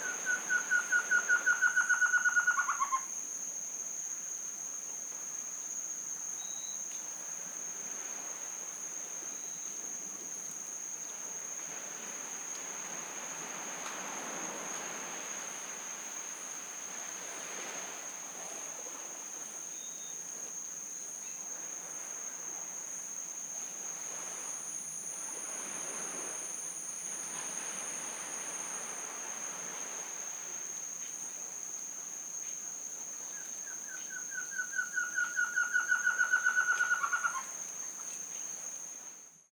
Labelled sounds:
White-tailed Trogon (Trogon chionurus)
- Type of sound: song